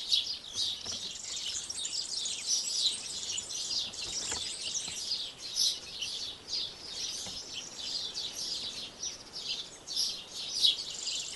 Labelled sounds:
House Sparrow (Passer domesticus)